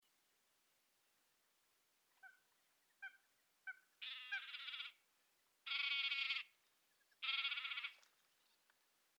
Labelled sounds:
Great Crested Grebe (Podiceps cristatus)
- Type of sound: call
- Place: Hengsha Island, Shanghai, Chongming, China
- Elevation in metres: 0
- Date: 2019-04-11 09:00